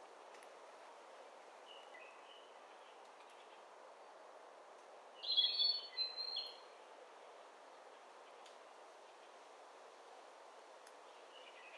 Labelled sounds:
Narcissus Flycatcher (Ficedula narcissina)
- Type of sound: song